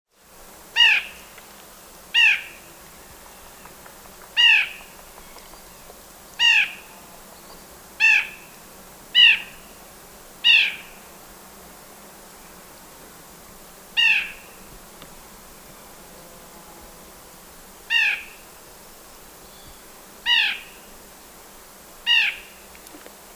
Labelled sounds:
White-breasted Nuthatch (Sitta carolinensis)
- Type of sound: call
- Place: Big Laguna Lake, Cleveland National Forest (near Mount Laguna), San Diego County, California, United States
- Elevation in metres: 1600
- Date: 2018-11-07 08:35